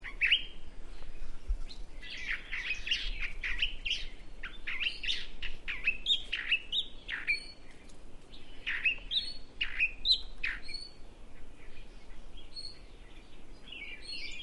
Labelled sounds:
Galapagos Mockingbird (Mimus parvulus)
- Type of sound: song
- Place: Camino a Bahia Tortuga, Puerto Ayora, Santa Cruz, Galapagos, Ecuador
- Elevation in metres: 30
- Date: 2011-04-03 09:22
- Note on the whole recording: Song bout